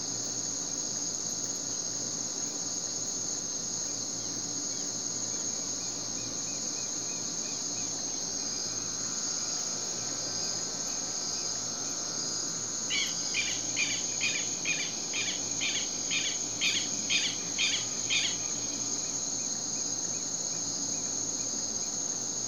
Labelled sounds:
Southern Lapwing (Vanellus chilensis)
- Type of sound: call